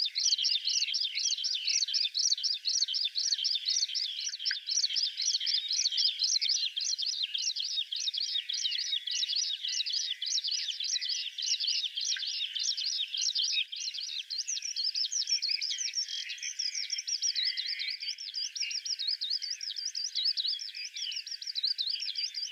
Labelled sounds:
Oriental Skylark (Alauda gulgula)
- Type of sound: song